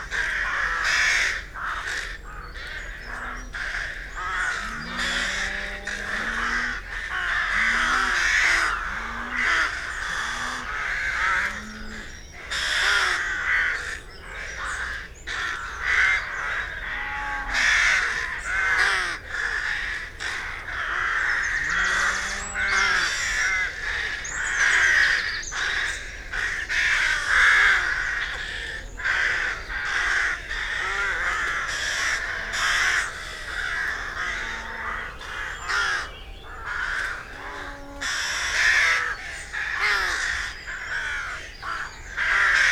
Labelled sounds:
Rook (Corvus frugilegus)